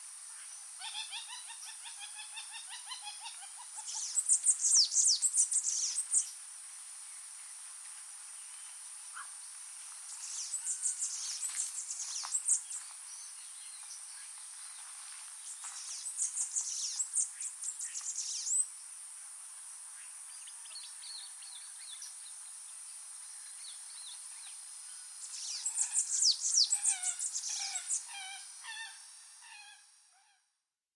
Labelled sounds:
Bananaquit (Coereba flaveola)
- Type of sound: song